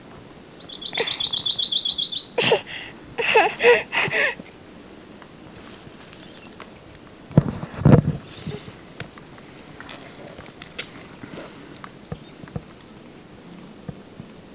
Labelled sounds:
Pine Warbler (Setophaga pinus)
- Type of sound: song